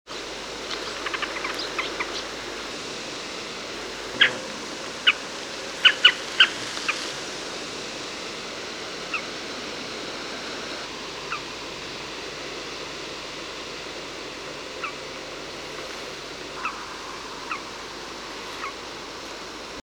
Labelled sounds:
Northern Carmine Bee-eater (Merops nubicus)
- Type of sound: call, flight call
- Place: Veda, Ljungsbro, Linköping, Östergötland, Sweden
- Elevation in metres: 80
- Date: 2012-10-07 09:11
- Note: The first two seconds sound from two birds quarreling, then flight call from one bird. A total of three birds probably have escaped...... or ......!!??